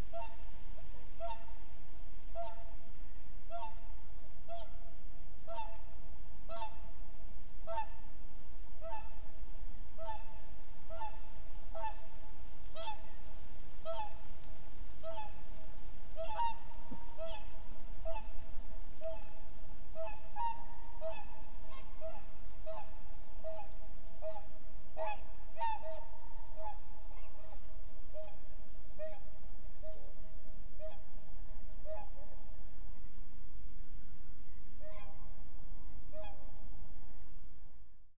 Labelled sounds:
Whooper Swan (Cygnus cygnus)
- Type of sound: flight call